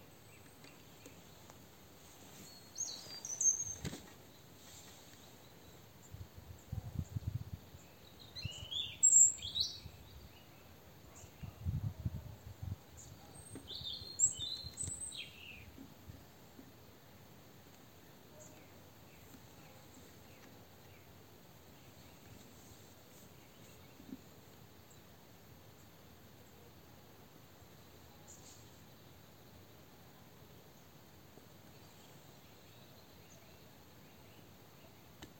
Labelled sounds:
European Robin (Erithacus rubecula)
- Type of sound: song